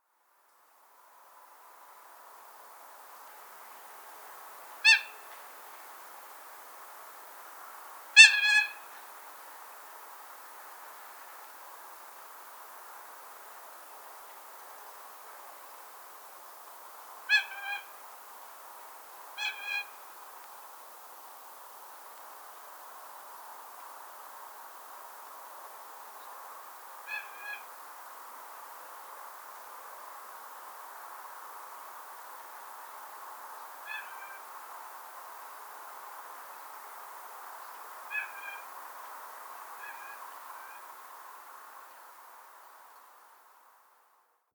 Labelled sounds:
Eurasian Coot (Fulica atra)
- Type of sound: flight call, nocturnal flight call
- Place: Arnhem, Arnhem, Gelderland, Netherlands
- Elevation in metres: 10
- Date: 2019-02-20 22:46